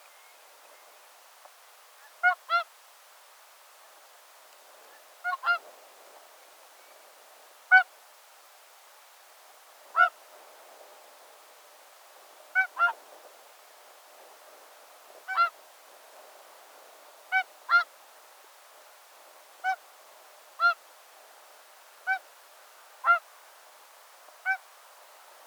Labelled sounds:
Whooper Swan (Cygnus cygnus)